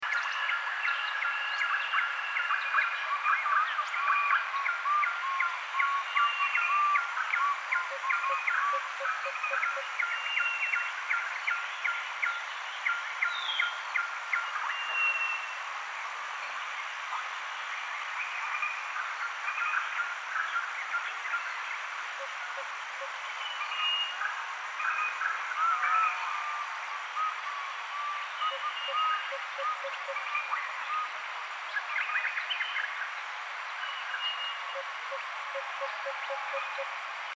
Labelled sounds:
Cinnamon-headed Green Pigeon (Treron fulvicollis)
- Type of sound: song
- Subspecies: fulvicollis
- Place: Way Kambas NP, Lampung, Sumatra, Indonesia
- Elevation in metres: 30
- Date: 2016-07-13 07:00